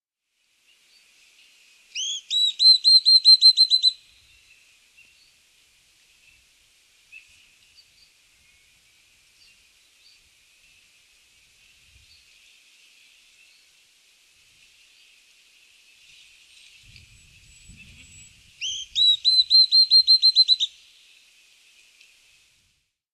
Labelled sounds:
Barred Becard (Pachyramphus versicolor)
- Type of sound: song
- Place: Manu road high, Peru
- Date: 2009-07-19 14:00
- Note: ID certainty 100%. (Archiv. tape 541 side A track 94 seq. A)